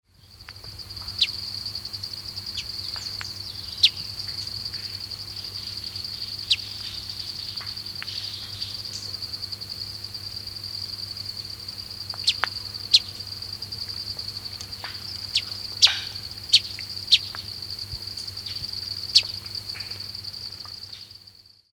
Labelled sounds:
Mangrove Warbler (Setophaga petechia)
- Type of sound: call
- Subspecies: peruviana
- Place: El Oro: Puerto Pitahaya, Ecuador
- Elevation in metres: 0
- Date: 2002-08-02